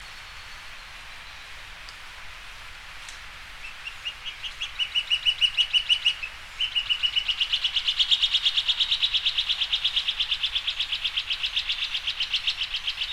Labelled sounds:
Planalto Woodcreeper (Dendrocolaptes platyrostris)
- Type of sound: song
- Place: Sao Francisco de Paula, Rio Grande do Sul, Brazil
- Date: 2005-08-05 07:00
- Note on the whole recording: ID certainty 100%. (Archiv. tape 380 side B track 7 seq. B)